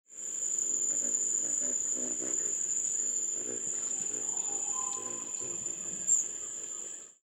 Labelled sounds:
Reddish Hermit (Phaethornis ruber)
- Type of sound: call
- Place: Mozeskreek area, W Suriname, Suriname
- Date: 2014-03-14 10:00